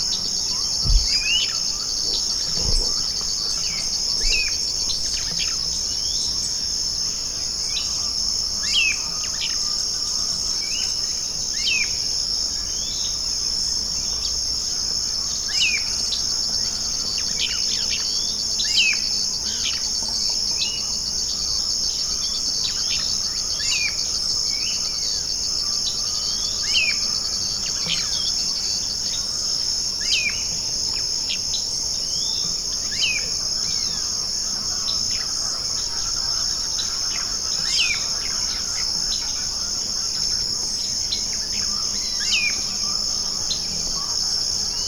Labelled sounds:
Black-billed Thrush (Turdus ignobilis)
- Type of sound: song
- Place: Isla Riberalta, Beni, BO, Bolivia
- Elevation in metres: 150
- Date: 2005-11-14 06:00